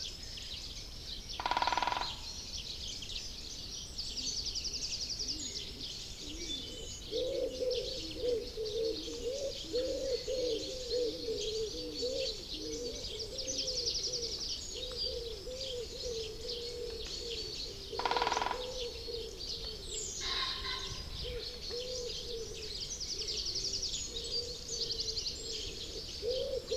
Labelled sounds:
Great Spotted Woodpecker (Dendrocopos major)
- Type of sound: drumming